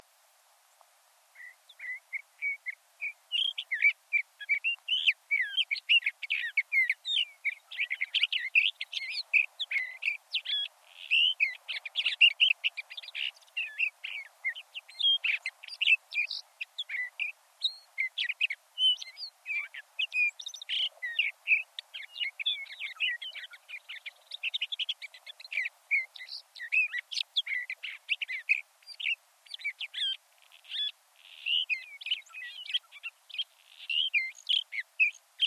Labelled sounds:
Sage Thrasher (Oreoscoptes montanus)
- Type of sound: song
- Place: Mack, Mesa County, Colorado, United States
- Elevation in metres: 1500
- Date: 2007-04-07 11:30